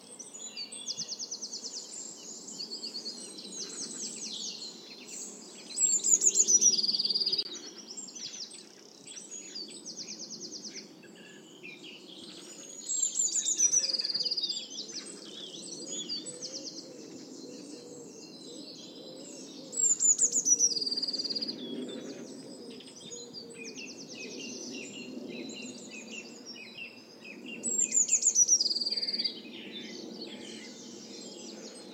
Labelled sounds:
Eurasian Blue Tit (Cyanistes caeruleus)
- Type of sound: song